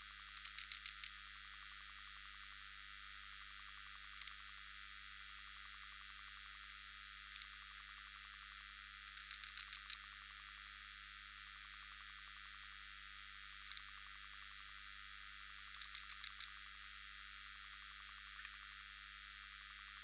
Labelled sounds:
Dodecanese Bright Bush-cricket (Poecilimon deplanatus)
- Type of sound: calling song